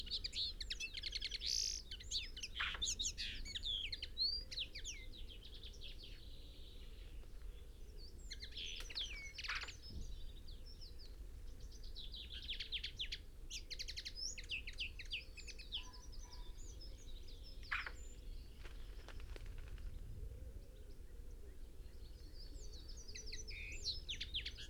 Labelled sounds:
Eurasian Magpie (Pica pica)
- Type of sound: alarm call, call
- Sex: male
- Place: Ryedale District (near Helperthorpe), North Yorkshire, England, United Kingdom
- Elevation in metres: 80
- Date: 2014-03-05 06:28
- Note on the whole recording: Magpie calls soundscape ... not filtered ... parabolic ... recording made close to nesting magpies ... traffic noise